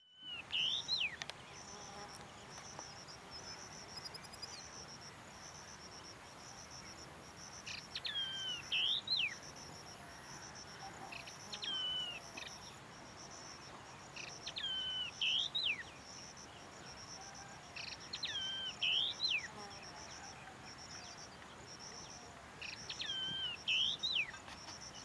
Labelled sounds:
Yellow-eyed Babbler (Chrysomma sinense)
- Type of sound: call
- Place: Durgapur, Bardhaman, West Bengal, India
- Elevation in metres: 70
- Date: 2016-07-19 08:30